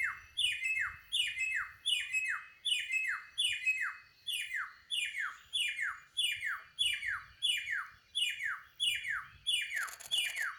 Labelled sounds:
Bare-throated Whistler (Pachycephala nudigula)
- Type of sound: song